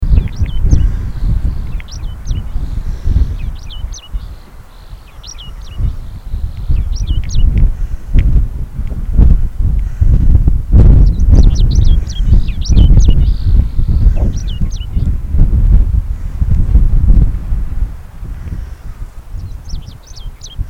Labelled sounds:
Correndera Pipit (Anthus correndera)
- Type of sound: song
- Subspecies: grayi
- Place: Grave Cove, United Kingdom
- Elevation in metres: 10
- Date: 2015-12-21 10:00